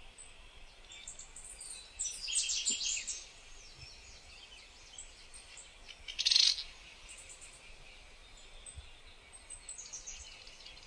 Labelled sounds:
Slaty Elaenia (Elaenia strepera)